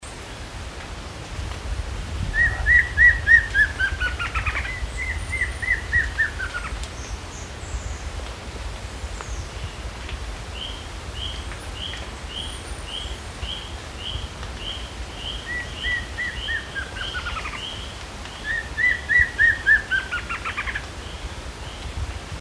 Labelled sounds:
Plain Antvireo (Dysithamnus mentalis)
- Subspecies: napensis